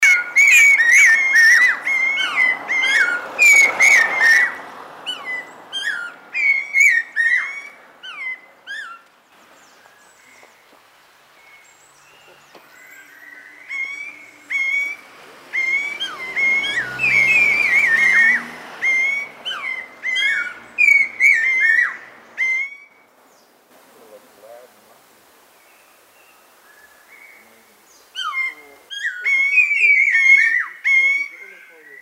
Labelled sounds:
Spotted Laughingthrush (Ianthocincla ocellata)
- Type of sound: song
- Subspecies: ocellata
- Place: Road to Chele La, Bhutan
- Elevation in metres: 2800
- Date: 2012-11-04 11:30
- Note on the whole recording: A group of at least five birds moving through fir forest next to the road. Several loud blasts of duet song, pasted together here